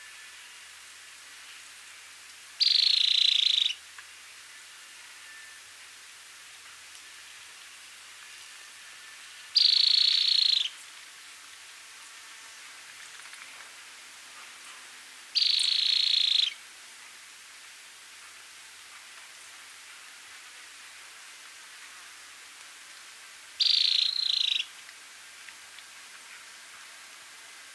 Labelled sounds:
Tufted Tit-Tyrant (Anairetes parulus)